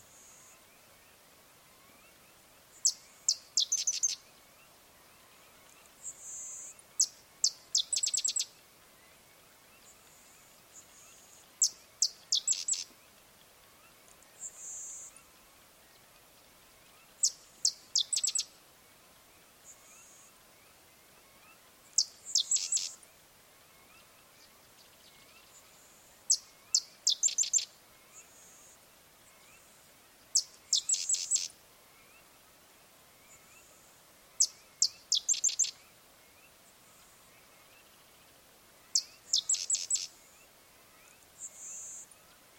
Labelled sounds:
Sedge Wren (Cistothorus stellaris)
- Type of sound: song